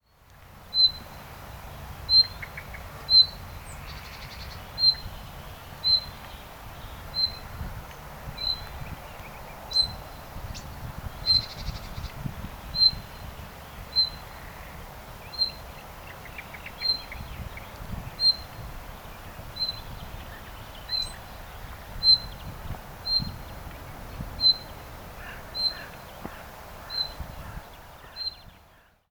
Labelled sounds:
Thrush Nightingale (Luscinia luscinia)
- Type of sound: call
- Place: Fågelmärkningen Gävle, Gävleborgs län, Sweden
- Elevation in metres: 0
- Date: 2021-07-02 08:30